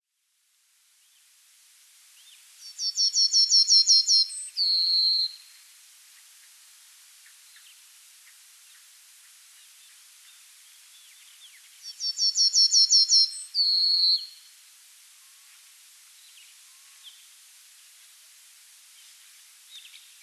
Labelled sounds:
Pine Bunting (Emberiza leucocephalos)
- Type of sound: song
- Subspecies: leucocephalos
- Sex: male
- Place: Mongonmorit, Tov, Mongolia
- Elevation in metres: 1800
- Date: 2013-05-09 06:30